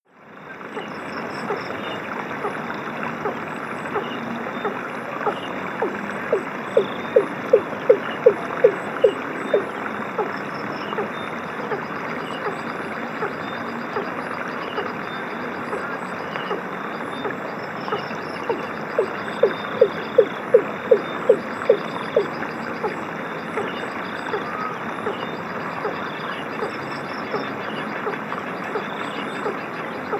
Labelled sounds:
Watercock (Gallicrex cinerea)
- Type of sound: song
- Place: Wat Yai Paddyfields, Wiang Kaen District, Chiang Rai, Thailand
- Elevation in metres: 360
- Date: 2023-08-16 19:00